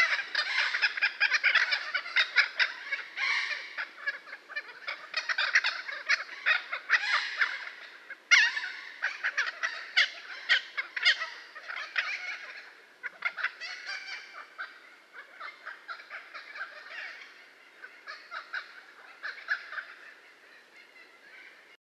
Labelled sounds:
Thick-billed Parrot (Rhynchopsitta pachyrhyncha)
- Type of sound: call